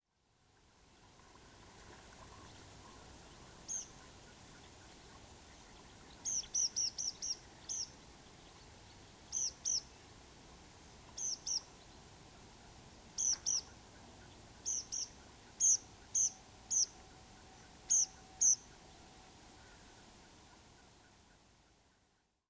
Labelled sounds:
Tree Pipit (Anthus trivialis)
- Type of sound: call
- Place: Hällögern; Västerbotten, Sweden
- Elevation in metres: 0
- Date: 2022-08-12 06:00